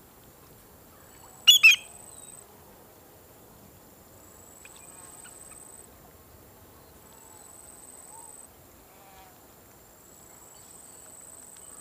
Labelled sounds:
Greater Yellowlegs (Tringa melanoleuca)
- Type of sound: call